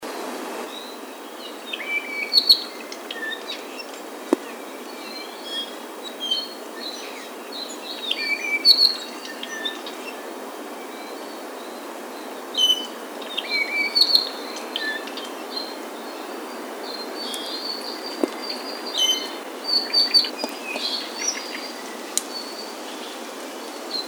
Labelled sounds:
Apapane (Himatione sanguinea)
- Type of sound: song
- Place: Highest kipuka on windward side Mauna Kea, Hawai'i (Big Island), Hawai, United States
- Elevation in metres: 1815
- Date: 2001-01-01 12:45